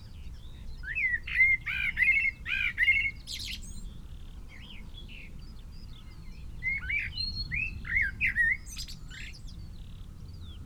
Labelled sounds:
Common Blackbird (Turdus merula)